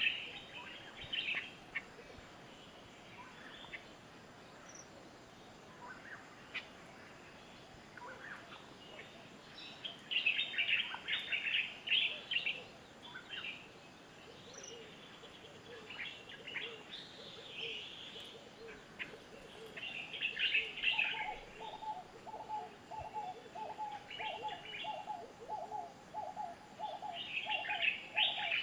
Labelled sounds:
White-backed Night Heron (Gorsachius leuconotus)
- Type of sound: song